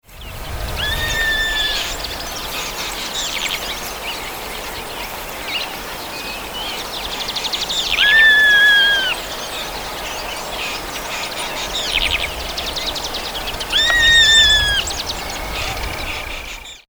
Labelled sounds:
Eastern Chanting Goshawk (Melierax poliopterus)
- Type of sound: call
- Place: Dida Tuyura, Yabello Wildlife Sanctuary, Ethiopia
- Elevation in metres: 1500
- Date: 2013-06-12 09:00
- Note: Whinnying call during flight, bird was also seen mobbing a juvenile Gymnogene (African Harrier-Hawk) during recording